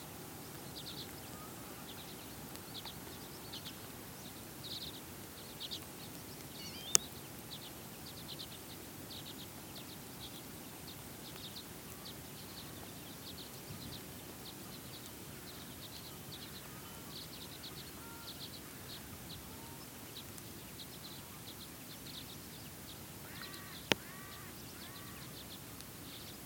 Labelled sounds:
Lesser Redpoll (Acanthis cabaret)
- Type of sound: flight call
- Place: Kalmthout, Antwerpen, Vlaanderen, Belgium
- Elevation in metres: 20
- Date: 2020-10-19 08:00